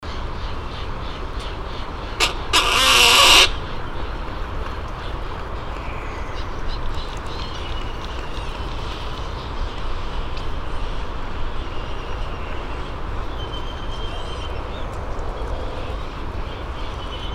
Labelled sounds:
Bonin Petrel (Pterodroma hypoleuca)
- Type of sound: call, flight call
- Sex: female, male
- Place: Sand Island Midway Atoll, United States
- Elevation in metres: 10
- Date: 2012-03-18 02:10